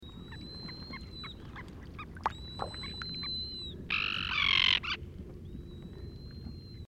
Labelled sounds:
White-cheeked Tern (Sterna repressa)
- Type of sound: call
- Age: adult
- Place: Gayal, Al Bad, Tabuk Province, Saudi Arabia
- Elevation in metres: 0
- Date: 2021-05-21 08:30